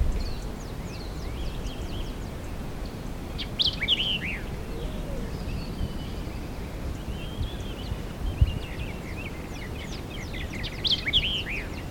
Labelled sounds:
White-eyed Vireo (Vireo griseus)
- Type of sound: song